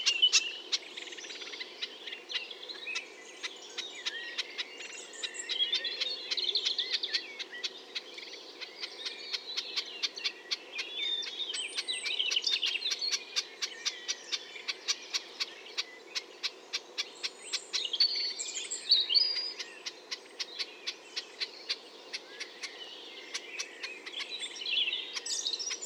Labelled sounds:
Garden Warbler (Sylvia borin)
- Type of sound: alarm call